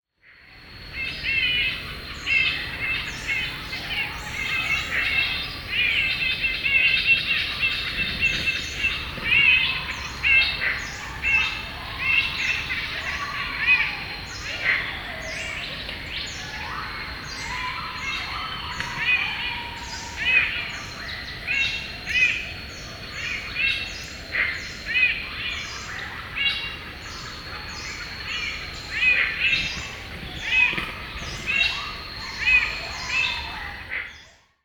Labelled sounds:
Grey-eyed Bulbul (Iole propinqua)
- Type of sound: call
- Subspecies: propinqua
- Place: Phu Khieo Wildlife Sanctuary, Thailand
- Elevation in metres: 850
- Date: 2017-12-06 09:00